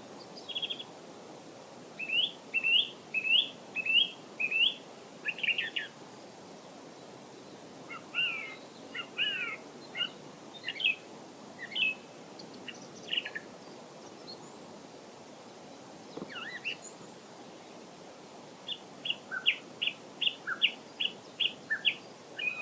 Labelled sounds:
Song Thrush (Turdus philomelos)
- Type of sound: song